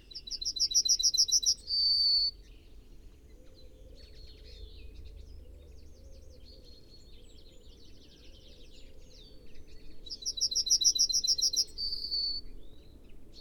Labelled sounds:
Yellowhammer (Emberiza citrinella)
- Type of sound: song